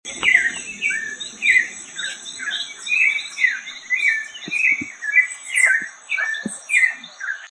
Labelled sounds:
Clay-colored Thrush (Turdus grayi)
- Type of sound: song
- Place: El Valle de Anton, Cocle, Panama
- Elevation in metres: 700
- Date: 2001-05-25